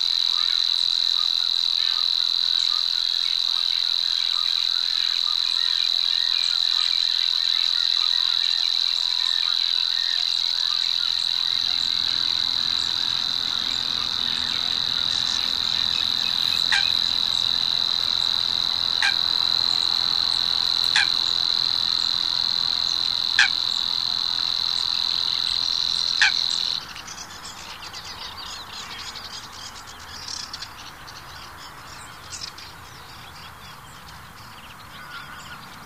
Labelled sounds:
Savi's Warbler (Locustella luscinioides)
- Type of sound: song